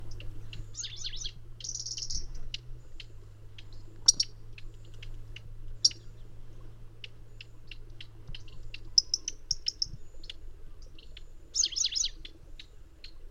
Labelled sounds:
Pallas's Grasshopper Warbler (Helopsaltes certhiola)
- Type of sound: call, song
- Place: Binder, Khentii, Mongolia
- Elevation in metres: 1100
- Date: 2018-08-20 07:30